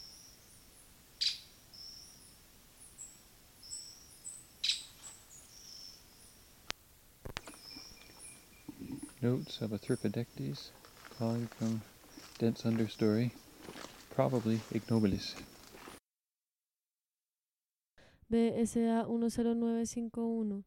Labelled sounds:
Streak-capped Treehunter (Thripadectes virgaticeps)
- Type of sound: call